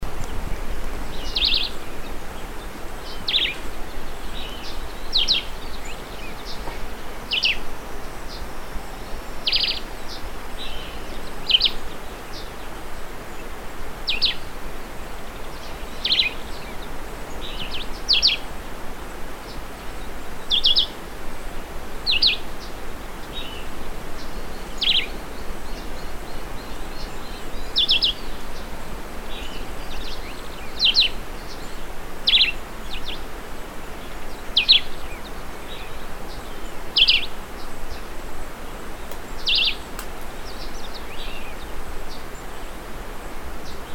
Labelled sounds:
Chivi Vireo (Vireo chivi)
- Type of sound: song
- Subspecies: chivi
- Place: La Rioja: 1 km N El Cantadero, Serranía de Velasco, Argentina
- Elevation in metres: 850
- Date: 2019-10-29 15:31